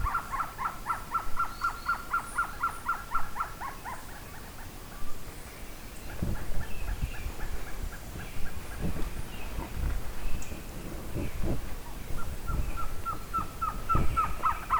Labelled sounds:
Blue-crowned Trogon (Trogon curucui)
- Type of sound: song